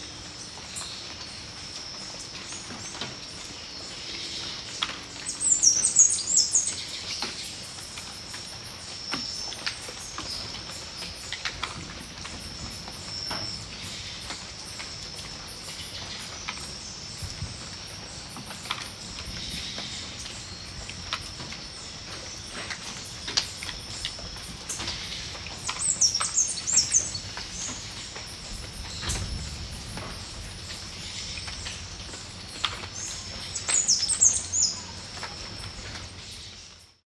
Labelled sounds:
Orange-billed Sparrow (Arremon aurantiirostris)
- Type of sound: song